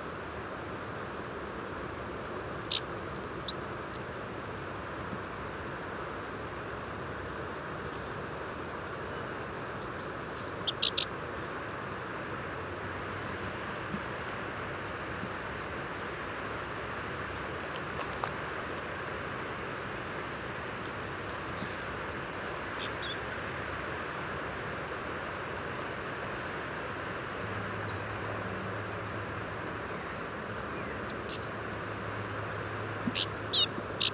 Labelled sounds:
Brown Thornbill (Acanthiza pusilla)
- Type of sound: call